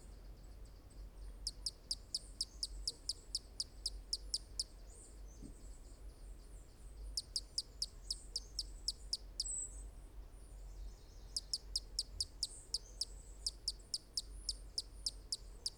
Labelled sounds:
White-eared Hummingbird (Basilinna leucotis)